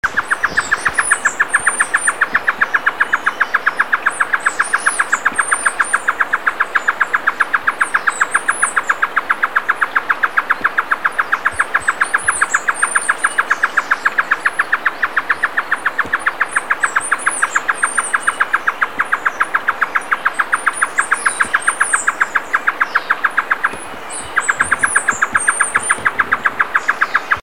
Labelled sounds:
Blackish Tapaculo (Scytalopus latrans)
- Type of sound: song
- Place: Rio Blanco, Majaz Mine, Piura, Peru
- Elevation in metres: 2600